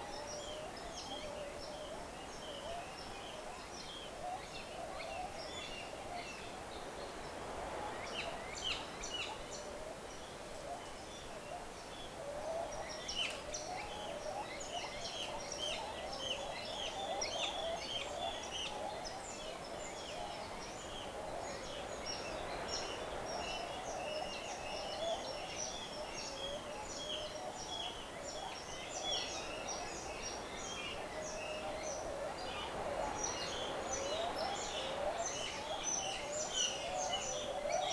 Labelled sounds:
Grey-faced Petrel (Pterodroma gouldi)
- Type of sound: flight call